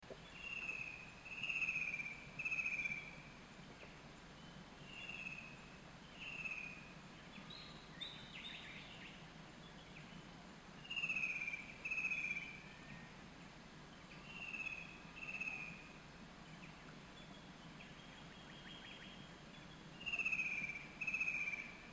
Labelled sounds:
Fan-tailed Cuckoo (Cacomantis flabelliformis)
- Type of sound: call
- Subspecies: flabelliformis
- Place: Bunyip State Park, Victoria, Australia
- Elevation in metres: 140
- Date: 2016-11-27 10:00
- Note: A bird calling along the Buttongrass walk